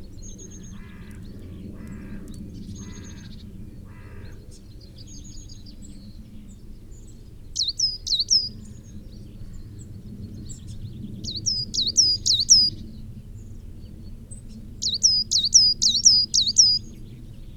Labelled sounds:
Coal Tit (Periparus ater)
- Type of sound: song